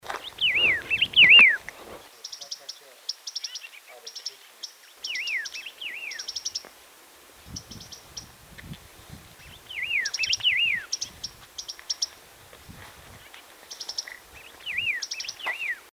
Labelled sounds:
Black-faced Laughingthrush (Trochalopteron affine)
- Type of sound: song
- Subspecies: bethelae
- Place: Road to Chele La, Bhutan
- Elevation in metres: 2800
- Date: 2012-11-04 09:30
- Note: Unseen bird in low brush above the road